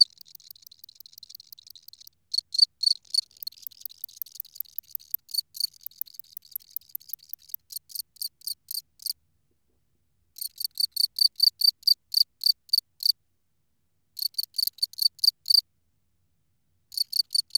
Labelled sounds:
Field Cricket (Gryllus campestris)
- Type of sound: courtship song